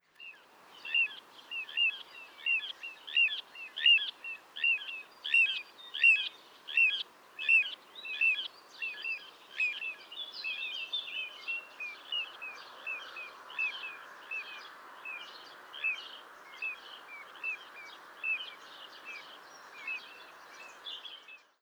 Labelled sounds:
Little Ringed Plover (Charadrius dubius)
- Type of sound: duet, song
- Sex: female, male
- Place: Tartu, Tartu City, Tartu maakond, Estonia
- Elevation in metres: 70
- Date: 2021-05-27 06:00
- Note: Pair flying overhead. HPF NR